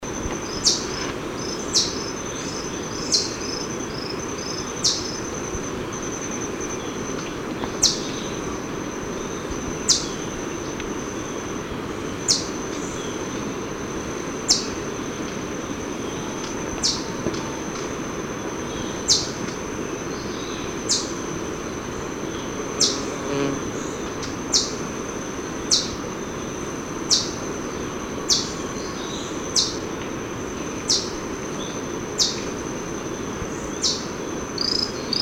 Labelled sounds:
Green Honeycreeper (Chlorophanes spiza)
- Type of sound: call
- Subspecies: exsul
- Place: Esmeraldas: 7 km WNW Lita, Ecuador
- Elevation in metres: 750
- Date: 1992-08-21 08:30